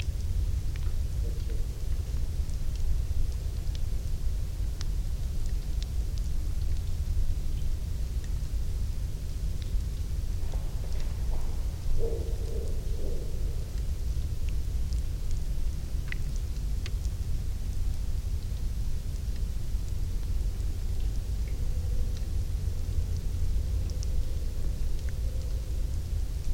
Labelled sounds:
Ural Owl (Strix uralensis)
- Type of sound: song